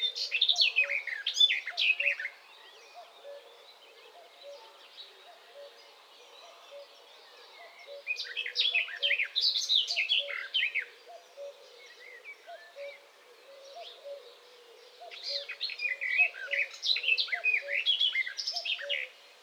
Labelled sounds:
Garden Warbler (Sylvia borin)
- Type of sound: song